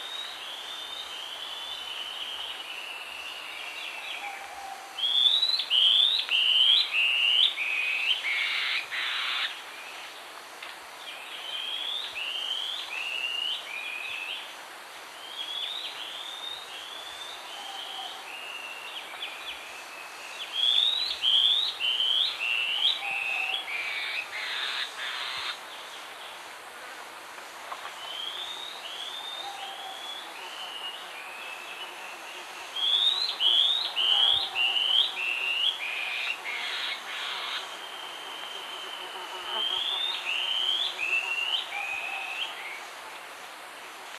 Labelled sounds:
White-throated Antbird (Oneillornis salvini)